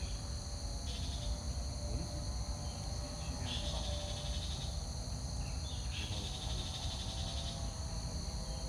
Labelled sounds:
Tiger Shrike (Lanius tigrinus)
- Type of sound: call
- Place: Qinglong Lake, Chengdu, Sichuan, China
- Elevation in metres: 500
- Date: 2022-06-23 11:17